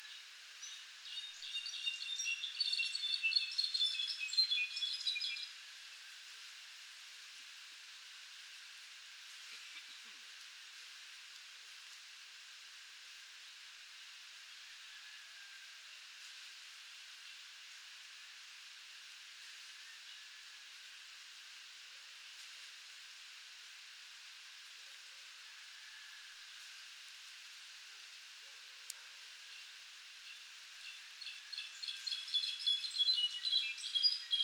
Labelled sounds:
Brown-backed Solitaire (Myadestes occidentalis)
- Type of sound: song
- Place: Magdalena Contreras (near Ciudad de México), Ciudad de México, Mexico
- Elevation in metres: 2600
- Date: 2023-02-09 06:48